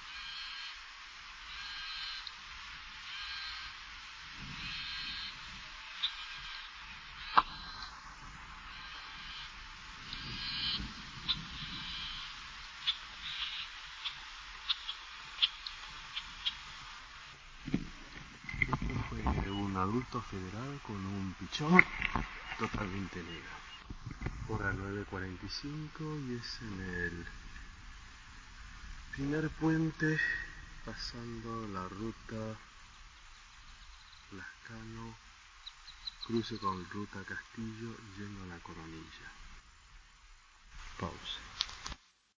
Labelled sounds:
Scarlet-headed Blackbird (Amblyramphus holosericeus)